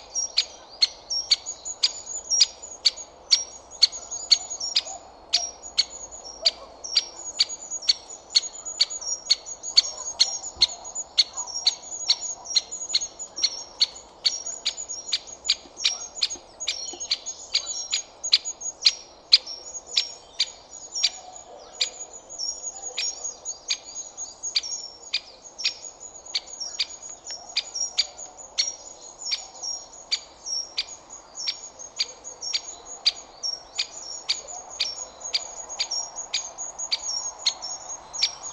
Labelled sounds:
Great Spotted Woodpecker (Dendrocopos major)